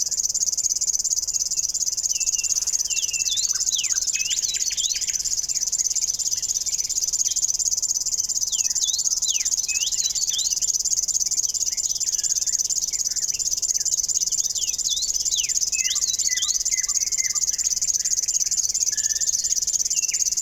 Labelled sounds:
River Warbler (Locustella fluviatilis)
- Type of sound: song
- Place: Porvarinlahti, Helsinki, Uusimaa, Finland
- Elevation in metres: 0
- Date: 2017-06-05 04:10
- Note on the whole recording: Constantly singing on top of a willow tree